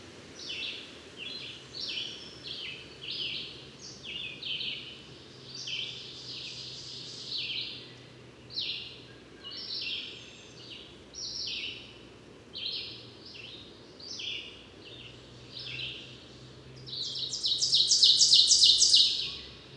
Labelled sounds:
Ovenbird (Seiurus aurocapilla)